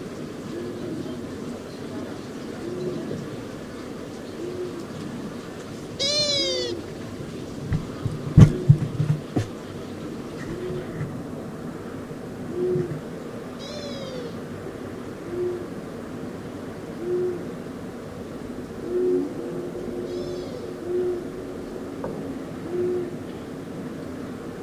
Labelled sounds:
Long-eared Owl (Asio otus)
- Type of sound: call